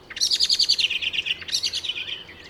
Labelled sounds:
Common Blackbird (Turdus merula)
- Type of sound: alarm call
- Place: Gedser, Danmarksgade, Denmark
- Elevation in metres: 8
- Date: 2017-05-21 08:52
- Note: Warning call - sometimes it seems it is also used for no reason at all - a way so say 'shut up' :-)? Volume decrease applied!